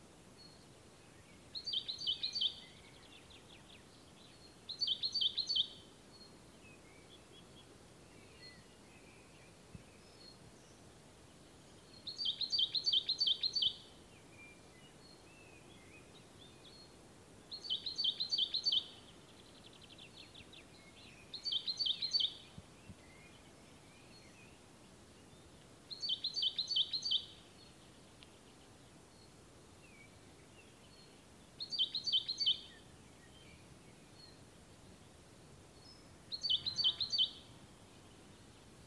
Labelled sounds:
Coal Tit (Periparus ater)
- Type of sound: song
- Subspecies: cypriotes
- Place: Troodos, Limassol, Cyprus
- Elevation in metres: 1900
- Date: 2022-04-28 16:30